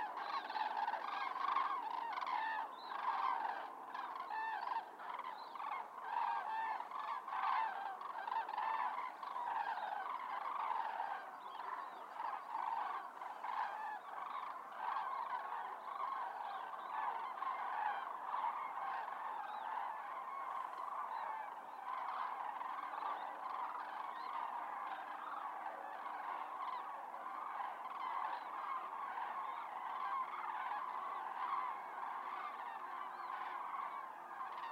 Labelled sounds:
Common Crane (Grus grus)